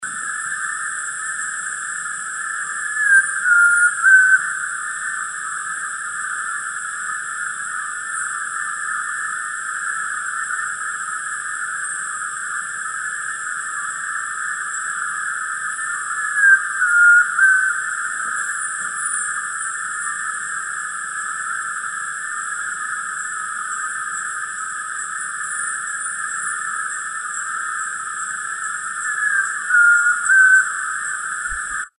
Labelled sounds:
Chestnut-crowned Antpitta (Grallaria ruficapilla)
- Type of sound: song
- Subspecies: ruficapilla
- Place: Cascada San Antonio, El Jardin del Cóndor, Purace, Cauca Department, Colombia
- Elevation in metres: 2900
- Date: 2014-04-19 07:30
- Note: Not seen. Pine forest close to eucaliptus and a little river and waterfall. Many hummingbirds in the area